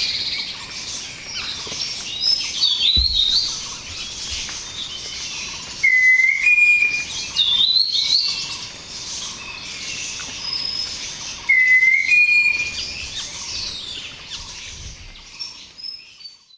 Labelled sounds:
Marbled Wren-Babbler (Turdinus marmoratus)
- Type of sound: song